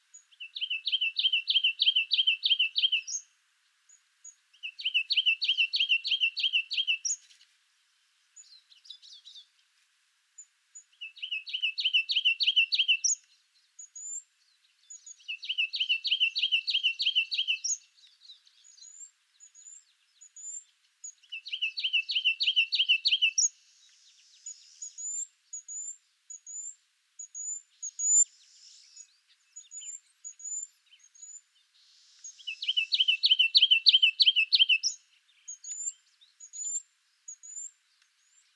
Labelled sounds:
Ruby-crowned Kinglet (Corthylio calendula)
- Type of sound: song